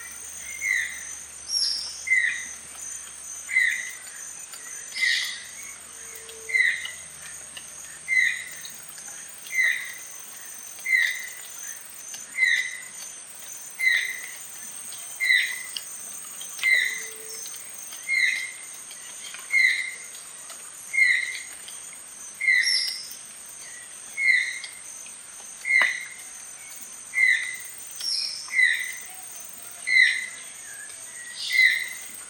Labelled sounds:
Channel-billed Toucan (Ramphastos vitellinus)
- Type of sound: song
- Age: adult
- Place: Porto Franco, Maranhão Ecopousada Brasil, Brazil
- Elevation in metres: 280
- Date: 2022-12-04 8:17
- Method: in the hand